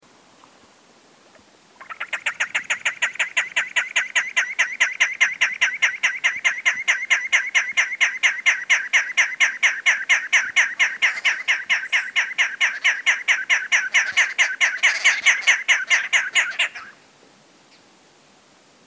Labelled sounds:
Arrow-marked Babbler (Turdoides jardineii)
- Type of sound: song
- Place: Mjejane Private Game Reserve, Hectorspruit, Mpumalanga, South Africa
- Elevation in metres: 220
- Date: 2017-07-06 17:30
- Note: One or two individuals in a group responding to a burst of playback of their own calls